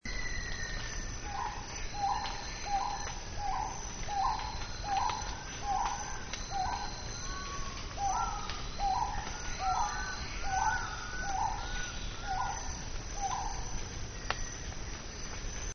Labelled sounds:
Marbled Wood Quail (Odontophorus gujanensis)
- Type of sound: song
- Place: Serra dos Carajás, PA, Brazil
- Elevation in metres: 300
- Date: 2008-02-22 07:00